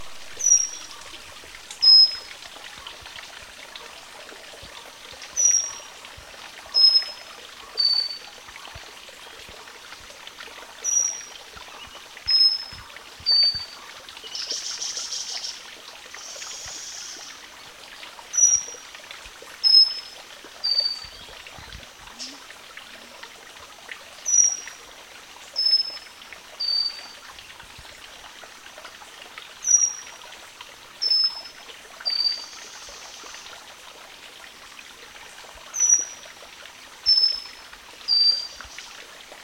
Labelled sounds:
Pygmy Cupwing (Pnoepyga pusilla)
- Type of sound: song
- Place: Mae Phoe Bird Trail, Doi Angkhang, Chiang Mai Province, Thailand
- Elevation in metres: 1500
- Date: 2014-03-01 17:40